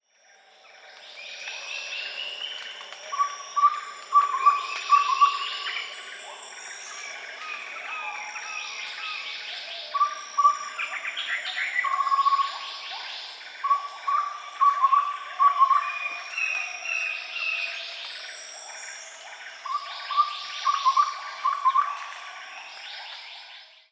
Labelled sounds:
Chestnut-rumped Babbler (Stachyris maculata)
- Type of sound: song
- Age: adult
- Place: Johor, Panti Forest Reserve, Bunker Trail, Malaysia
- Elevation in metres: 10
- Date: 2019-06-30 10:00